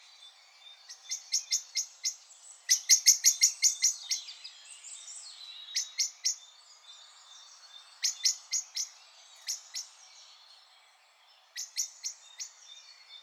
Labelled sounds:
Common Blackbird (Turdus merula)
- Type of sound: alarm call
- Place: Fontaine-le-Comte, Vienne, Nouvelle-Aquitaine, France
- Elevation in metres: 140
- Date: 2020-04-26 06:34